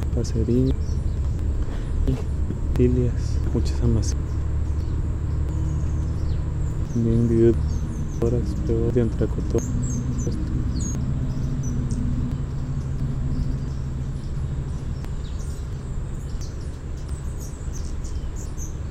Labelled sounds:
Scaly-breasted Hummingbird (Phaeochroa cuvierii)
- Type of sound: song